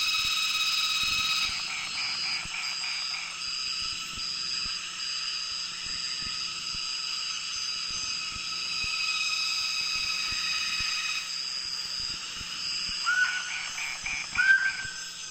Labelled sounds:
Shovel-billed Kookaburra (Clytoceyx rex)
- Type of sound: song